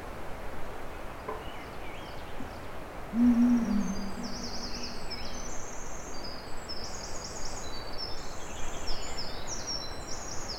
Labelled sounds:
Blakiston's Fish Owl (Bubo blakistoni)
- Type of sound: call